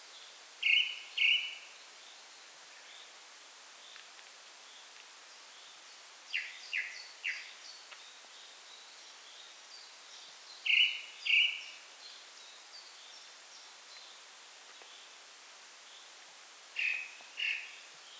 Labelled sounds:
Ring Ouzel (Turdus torquatus)
- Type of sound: call